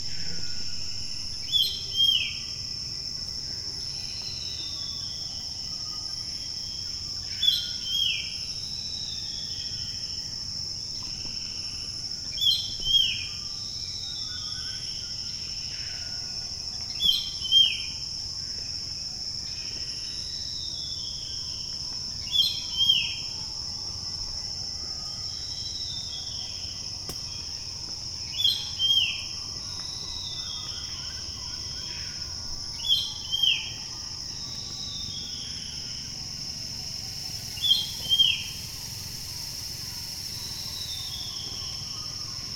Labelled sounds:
Ringed Antpipit (Corythopis torquatus)
- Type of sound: song
- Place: CICRA, Madre de Dios, PE, Peru
- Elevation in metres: 350
- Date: 2006-08-14 06:00
- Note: Habitat: Terra Firme. Weather: Clear, humid. Id-ed by: Voice. Sex of main vocalizer: ?. Number vocalizing: 1